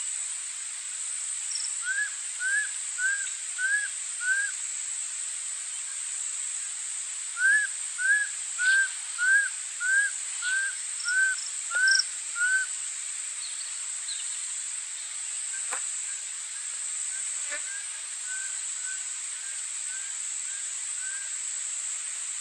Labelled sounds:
Common Scimitarbill (Rhinopomastus cyanomelas)
- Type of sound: call
- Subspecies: schalowi
- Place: San Sebastian, Vilanculos, Inhambane, Mozambique
- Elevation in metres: 20
- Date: 2021-05-20 09:50